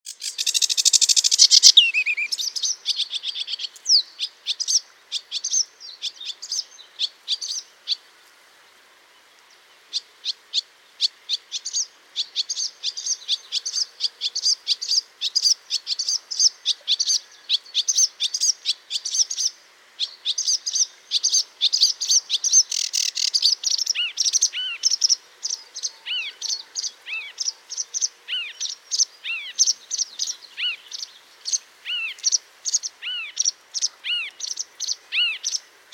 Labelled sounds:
Sedge Warbler (Acrocephalus schoenobaenus)
- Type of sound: song
- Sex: male
- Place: Namsos, Trøndelag, Norway
- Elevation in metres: 0
- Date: 2020-06-18 11:10